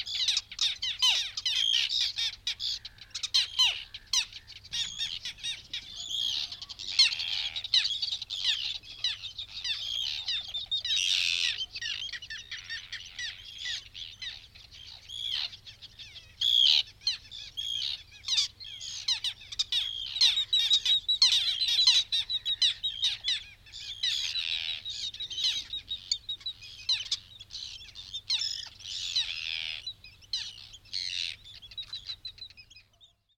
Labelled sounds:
Little Gull (Hydrocoloeus minutus)